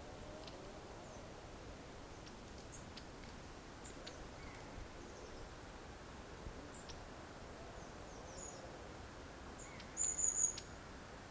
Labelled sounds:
Long-tailed Tit (Aegithalos caudatus)
- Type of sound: call